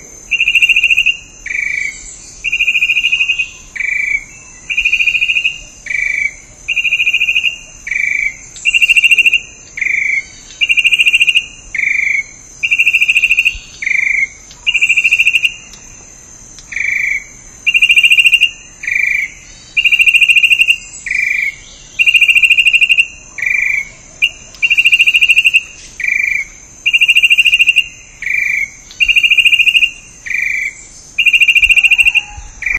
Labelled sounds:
Grey-backed Tailorbird (Orthotomus derbianus)
- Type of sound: song